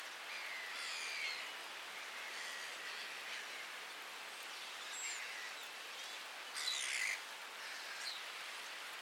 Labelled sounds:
Black-headed Gull (Chroicocephalus ridibundus)
- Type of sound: call
- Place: Baix Camp (near Cambrils), Tarragona, Catalunya, Spain
- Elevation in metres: 0
- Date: 2021-01-09 10:30